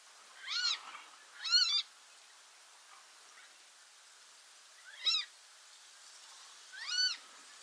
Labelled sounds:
Water Rail (Rallus aquaticus)